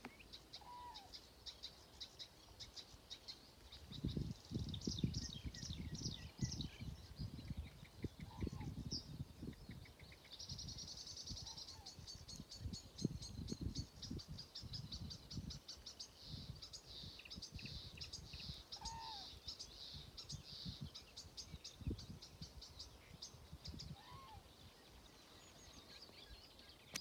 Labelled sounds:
Marsh Warbler (Acrocephalus palustris)
- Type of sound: song